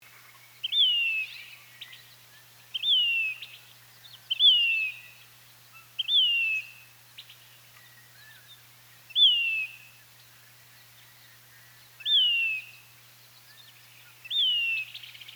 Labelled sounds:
Say's Phoebe (Sayornis saya)
- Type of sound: song
- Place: Hidden Beaches, Blythe, Riverside County, California, United States
- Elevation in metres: 80
- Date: 2020-03-30 07:00